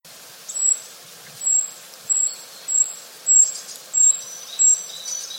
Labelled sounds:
Eurasian Nuthatch (Sitta europaea)
- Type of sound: alarm call
- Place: Lindholmen, Sweden
- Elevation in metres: 30
- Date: 2015-03-31 10:00
- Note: Unusual call, surprisingly similar to some Treecreeper (Certhia familiaris) calls. Mimicry?